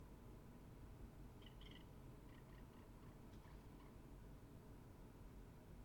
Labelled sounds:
Common Moorhen (Gallinula chloropus)
- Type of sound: flight call, nocturnal flight call
- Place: Oviedo, Asturias, Principado de Asturias, Spain
- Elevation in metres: 400
- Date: 2020-04-18 03:30